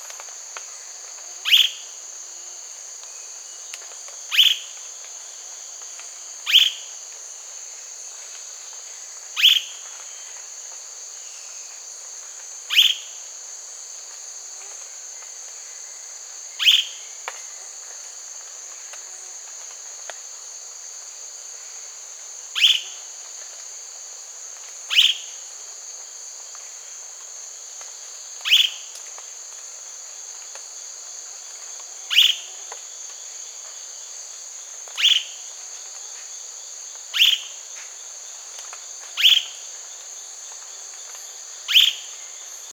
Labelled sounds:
Ash-throated Gnateater (Conopophaga peruviana)
- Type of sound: song